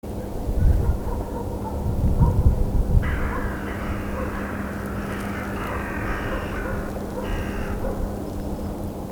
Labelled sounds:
Hooded Crow (Corvus cornix)
- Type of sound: call
- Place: Urzhumka, Zvenigovsky District, Mari El Republic, Russian Federation
- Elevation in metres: 60
- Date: 2014-02-15 10:00